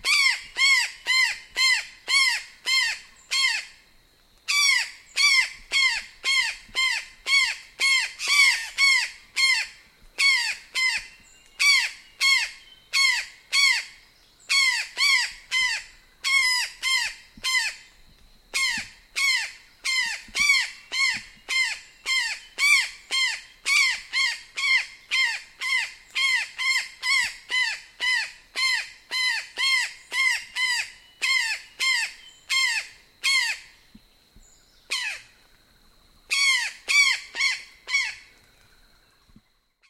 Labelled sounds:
Brown Jay (Psilorhinus morio)
- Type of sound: call